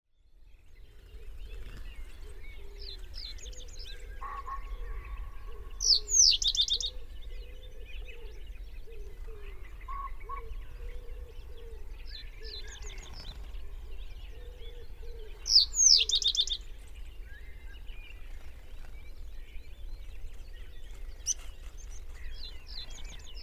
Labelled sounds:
Common Reed Bunting (Emberiza schoeniclus)
- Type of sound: song
- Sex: male
- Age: adult
- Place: Gmina Kampinos (near Kampinos), warszawski zachodni, mazowieckie, Poland
- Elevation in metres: 90
- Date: 2020-04-13 08:00